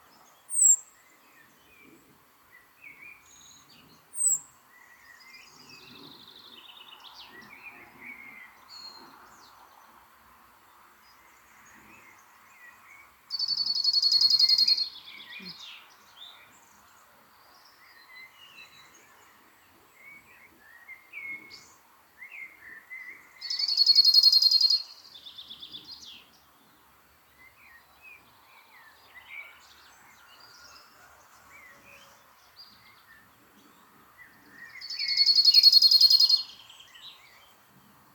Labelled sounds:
Cirl Bunting (Emberiza cirlus)
- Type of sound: call, song
- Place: Tuzla, Tuzla Canton, Federation of Bosnia and Herzegovina, Bosnia Herzegovina
- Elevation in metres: 300
- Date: 2022-05-06 15:00